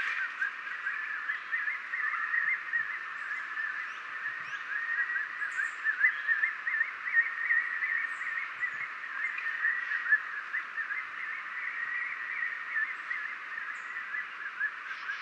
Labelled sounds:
Crowned Eagle (Stephanoaetus coronatus)
- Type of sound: display flight